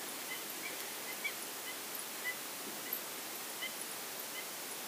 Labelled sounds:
Black-winged Stilt (Himantopus himantopus)
- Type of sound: nocturnal flight call
- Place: Tierra de Barros (near Hornachos), Badajoz, Extremadura, Spain
- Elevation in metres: 550
- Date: 2020-04-30 02:00
- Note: High-pass 1000hz Noise-reduction -5db Normalized -15db Sound-trapped